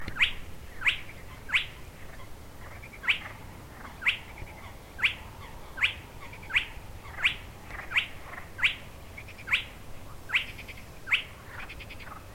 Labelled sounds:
Spotted Crake (Porzana porzana)
- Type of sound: song
- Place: Schokland, natuurontwikkelingsgebied., Netherlands
- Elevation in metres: -2
- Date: 2011-06-12 22:40